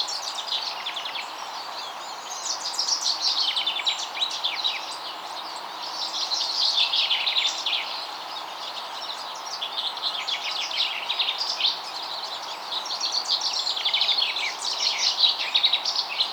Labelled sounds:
Common Chaffinch (Fringilla coelebs)